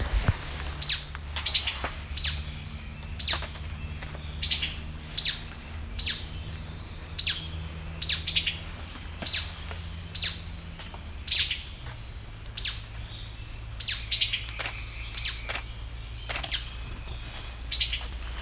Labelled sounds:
Golden-crowned Flycatcher (Myiodynastes chrysocephalus)
- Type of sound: call
- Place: Sachatamia lodge, Pichincha, Ecuador
- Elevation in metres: 1800
- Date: 2019-01-16 06:15
- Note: Bird was 20 feet away just above eye level in a tree